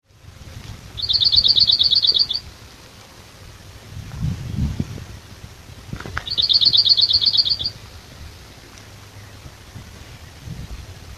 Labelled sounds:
Cirl Bunting (Emberiza cirlus)
- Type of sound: call, song
- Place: Kalavashtitsa, Strelcha, Pazardzhik Province, Bulgaria
- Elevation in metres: 500
- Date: 2015-09-03 19:48
- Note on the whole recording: Three types of calls